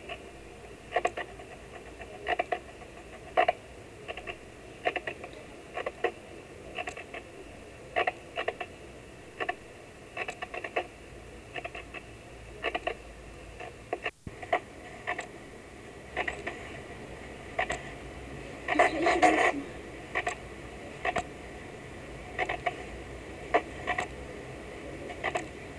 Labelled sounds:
Poecilimon bilgeri